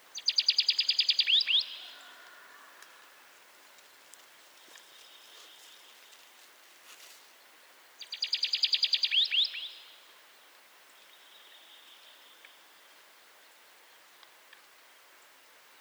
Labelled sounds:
Canyon Towhee (Melozone fusca)
- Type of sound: song